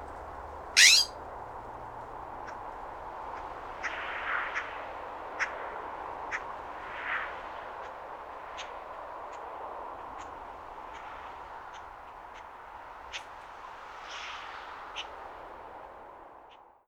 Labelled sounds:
California Scrub Jay (Aphelocoma californica)
- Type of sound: call